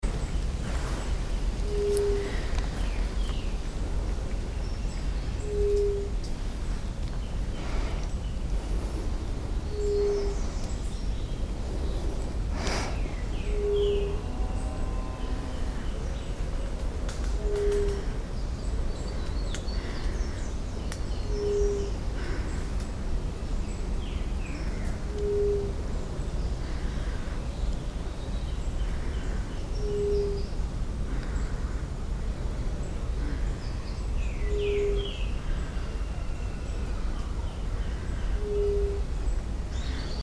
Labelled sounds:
Grey-fronted Dove (Leptotila rufaxilla)
- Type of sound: song
- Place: Guaxupé, Minas Gerais, Brazil
- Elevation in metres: 1000
- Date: 2014-09-04 07:00